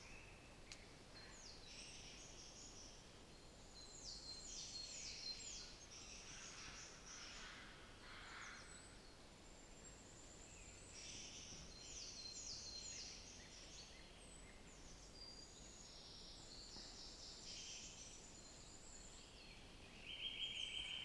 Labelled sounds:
Black Woodpecker (Dryocopus martius)